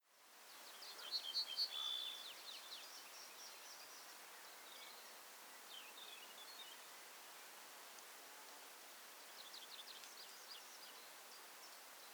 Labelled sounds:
Ortolan Bunting (Emberiza hortulana)
- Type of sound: song
- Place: Sauclières, Aveyron, Occitanie, France
- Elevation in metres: 1200
- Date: 2019-06-22 13:30